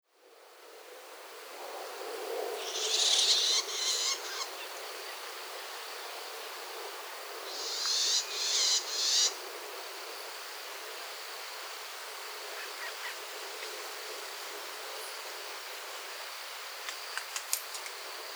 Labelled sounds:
Red-backed Shrike (Lanius collurio)
- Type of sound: call
- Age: juvenile
- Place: Naturpark Stromberg-Heuchelberg, Baden-Württemberg, Germany
- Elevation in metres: 240
- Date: 2014-07-29
- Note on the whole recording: Late afternoon, sunny, windy. Clearing with bushes and a few trees, surrounded by mixed forest